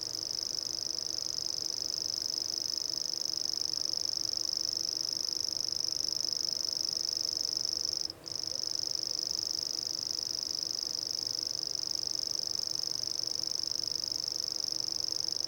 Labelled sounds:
Common Grasshopper Warbler (Locustella naevia)
- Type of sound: song